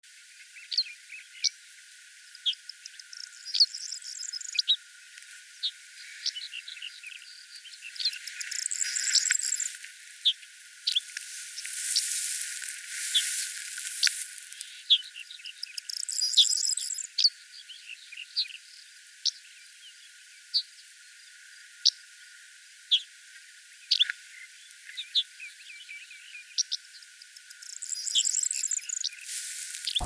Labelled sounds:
Corn Bunting (Emberiza calandra)
- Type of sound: call, song
- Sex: male
- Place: Kazminwody, Saryagash District, South Kazakhstan, Kazakhstan
- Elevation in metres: 360
- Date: 2014-05-13 07:00